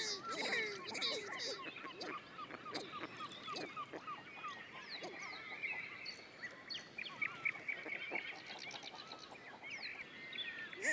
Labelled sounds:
Red-breasted Merganser (Mergus serrator)
- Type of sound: song